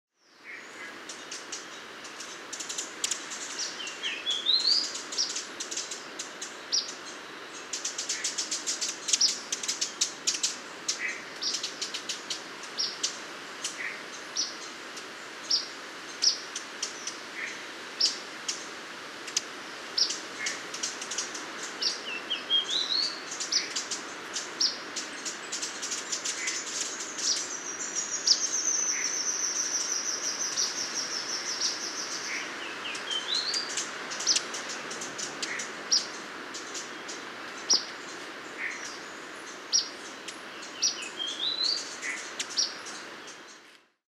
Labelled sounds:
Golden-crowned Warbler (Basileuterus culicivorus)
- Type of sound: call
- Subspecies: godmani
- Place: Volcán lakes area, Panama
- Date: 2015-03-01 6:00